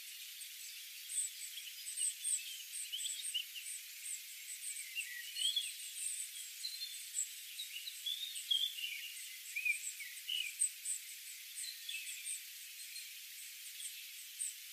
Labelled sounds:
Common Firecrest (Regulus ignicapilla)